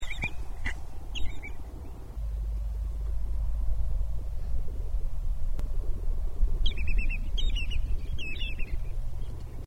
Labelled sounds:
Common Redshank (Tringa totanus)
- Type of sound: flight call
- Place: Cuckmere Valley south of A259, United Kingdom
- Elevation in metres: 3
- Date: 2012-02-07 11:30